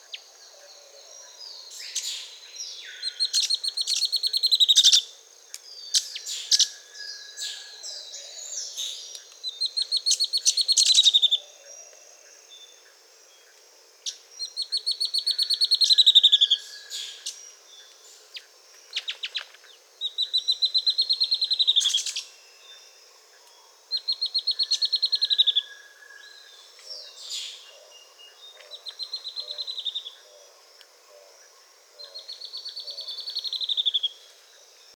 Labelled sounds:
Rufous-faced Antbird (Myrmelastes rufifacies)